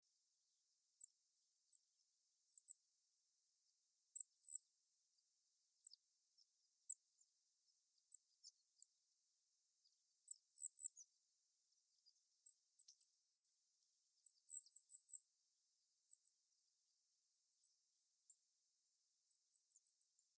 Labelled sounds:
Goldcrest (Regulus regulus)
- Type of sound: song
- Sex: male
- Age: adult
- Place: Haiwan Forest Park, Fengxian, Shanghai, China
- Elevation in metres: 0
- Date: 2019-11-17 10:11